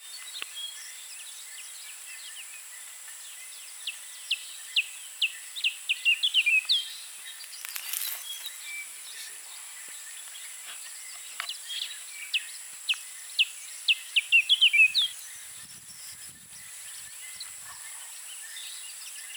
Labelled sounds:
Moustached Grass Warbler (Melocichla mentalis)
- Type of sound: call
- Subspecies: mentalis
- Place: West Gonja, Northern, Ghana
- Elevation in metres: 120
- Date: 2018-05-03 08:30
- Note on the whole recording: Single individual calling from grasslands at beginning. Joined by three other individuals about halfway through recording. All four individuals calling afterwards. Recorded in grassland near Mognori bridge at Mole NP